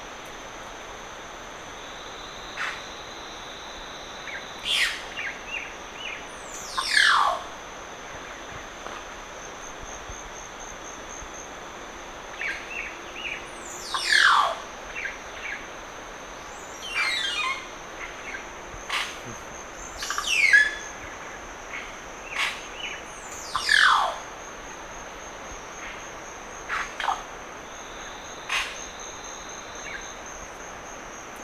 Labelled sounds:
Casqued Oropendola (Cacicus oseryi)
- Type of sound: song